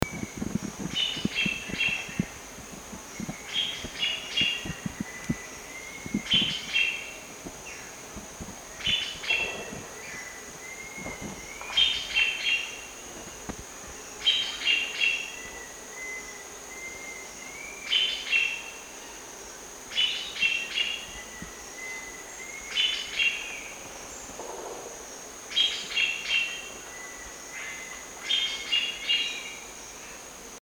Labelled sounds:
Cocoa Thrush (Turdus fumigatus)
- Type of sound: call
- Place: Amajari, State of Roraima, Brazil
- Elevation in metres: 130
- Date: 2019-01-28 07:30